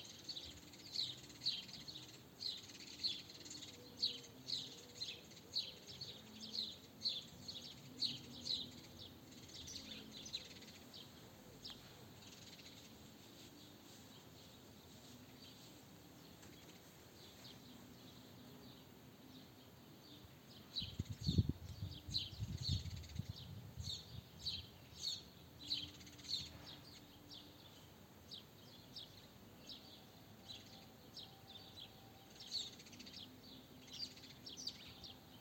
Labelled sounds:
House Sparrow (Passer domesticus)
- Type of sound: call